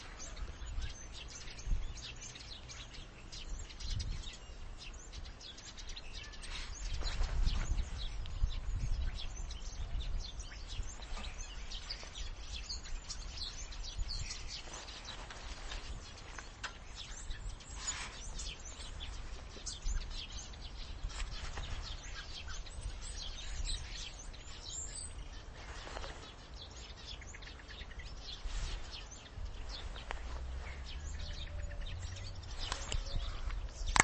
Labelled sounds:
Eurasian Tree Sparrow (Passer montanus)
- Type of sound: call, song
- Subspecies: montanus
- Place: Gmina Kęty (near Kęty), Powiat oświęcimski, Małopolskie, Poland
- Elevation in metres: 280
- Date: 2021-03-17 14:05
- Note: very big flock, in Thuja tree. Starlings were very close